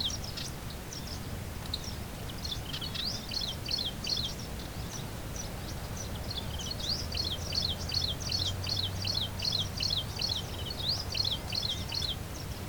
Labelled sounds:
Jungle Prinia (Prinia sylvatica)
- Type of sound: song